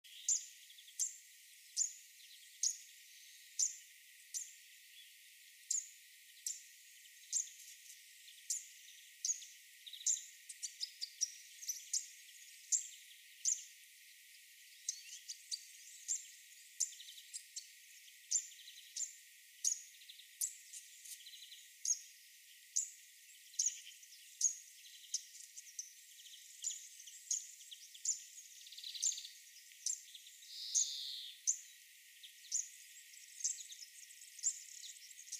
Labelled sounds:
Zitting Cisticola (Cisticola juncidis)
- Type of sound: call, subsong
- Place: parque del alamillo, sevilla, andalucía, Spain
- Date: 2016-02-04
- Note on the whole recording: Cantando posado, algo poco frecuente. Gran parque periurbano con vegetación autóptona mediterránea principalmente. Además se ha aprovechado el curso del cercano río Guadalquivir para hacer dos lagunas que están rodeadas de vegetación palustre. En consecuencia el lugar disponde de una gran riqueza y diversidad de aves para ser un parque